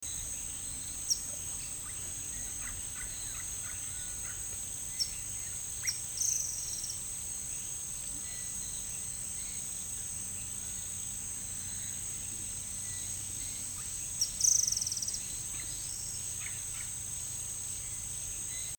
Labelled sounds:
White-throated Kingbird (Tyrannus albogularis)
- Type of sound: call
- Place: Provincia de Orellana, Ecuador
- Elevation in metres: 190
- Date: 2018-05-07 16:00
- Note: First documented record for Ecuador! The bird was around a clearing (helicopter landing site) next to the Napo river